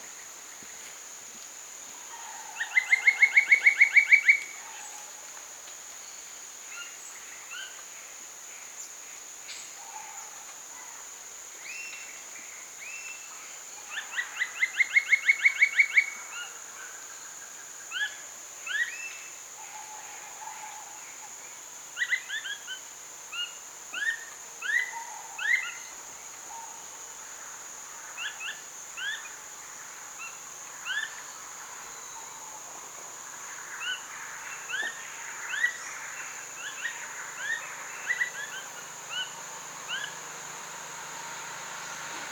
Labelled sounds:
White-eyed Attila (Attila bolivianus)
- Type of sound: call, song, subsong
- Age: adult
- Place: Magdalena (near Orobayaya), Iténez, Departamento del Beni, Bolivia
- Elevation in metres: 150
- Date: 2022-01-24 08:10